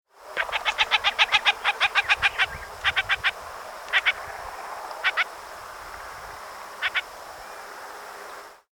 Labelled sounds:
Noble Snipe (Gallinago nobilis)
- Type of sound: call
- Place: Rogitama, Cundinamarca, Colombia
- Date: 2010-01-08 18:00